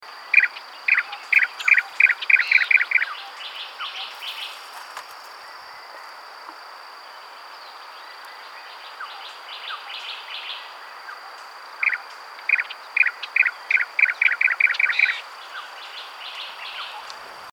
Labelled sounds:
Little Rush Warbler (Bradypterus baboecala)
- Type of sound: song
- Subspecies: tongensis
- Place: Malawi - Luwawa Forest Lodge area, Mzimba, Northern Region, Malawi
- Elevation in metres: 1600
- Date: 2015-11-29 06:43